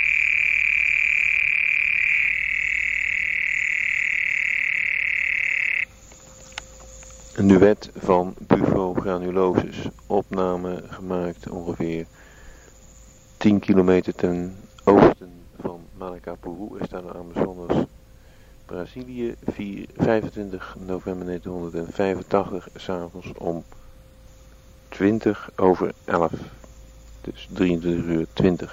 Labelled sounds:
Rhinella granulosa